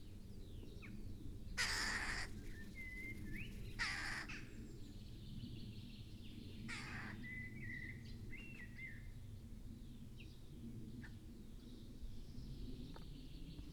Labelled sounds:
Western Jackdaw (Coloeus monedula)
- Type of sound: call
- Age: juvenile
- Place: Ryedale District (near West Heslerton), North Yorkshire, England, United Kingdom
- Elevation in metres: 160
- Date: 2015-06-10 06:55
- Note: Juvenile jackdaw calls ... not filtered ... parabolic ... background noise